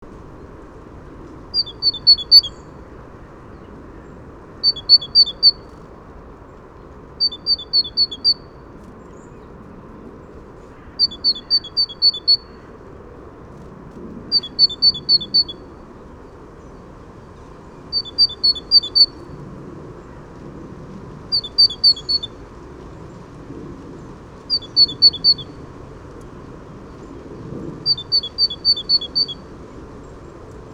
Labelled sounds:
Great Tit (Parus major)
- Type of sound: song
- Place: Paris, Paris, Île-de-France, France
- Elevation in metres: 50
- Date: 2014-01-01 10:30